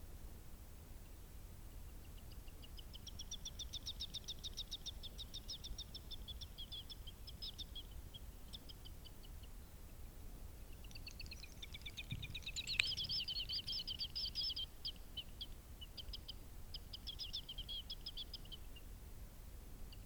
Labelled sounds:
Great Snipe (Gallinago media)
- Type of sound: song